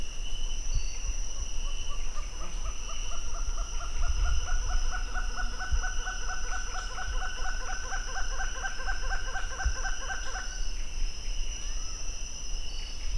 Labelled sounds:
White-collared Kite (Leptodon forbesi)
- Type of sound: song
- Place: Serra do Urubu, Pernambuco, Brazil
- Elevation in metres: 550
- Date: 2016-05-18 06:10
- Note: I was pointing my mic 20 degrees away waiting for another bird to sing, when this started. So the volume increases in the middle of the recording as I turned my mic on the bird